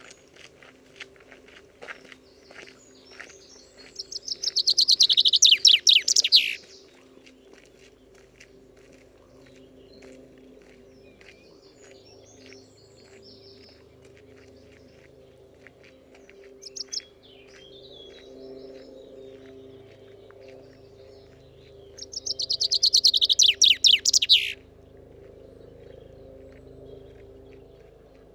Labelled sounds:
Common Chaffinch (Fringilla coelebs)